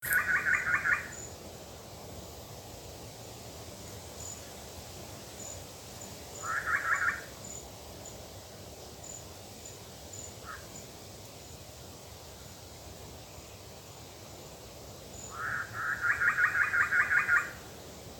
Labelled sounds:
Silver-backed Butcherbird (Cracticus argenteus)
- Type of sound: call
- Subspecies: colletti
- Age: adult
- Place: Moth Block (Casuarina Coastal Reserve Land Care Group) (near Tiwi), Darwin Municipality, Northern Territory, Australia
- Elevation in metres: 10
- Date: 2022-06-16 16:59